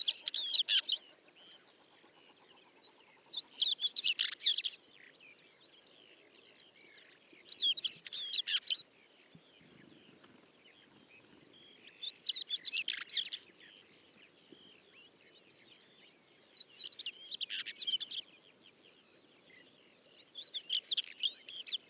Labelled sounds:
Siberian Stonechat (Saxicola maurus)
- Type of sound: song